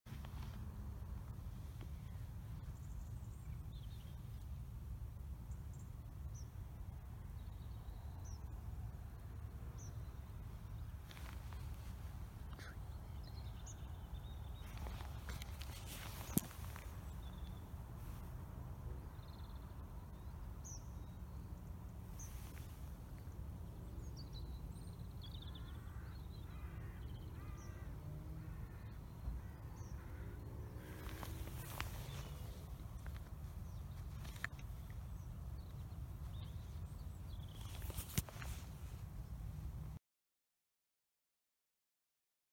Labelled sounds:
Tree Pipit (Anthus trivialis)
- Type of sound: flight call
- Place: Great Britain (near Titchfield), Hampshire, England, United Kingdom
- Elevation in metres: 0
- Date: 2018-09-13 08:00